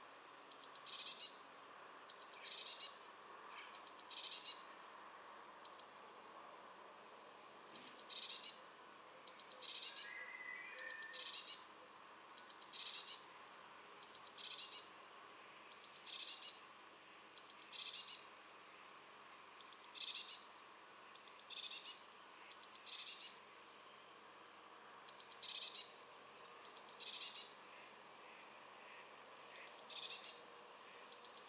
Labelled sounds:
Eurasian Blue Tit (Cyanistes caeruleus)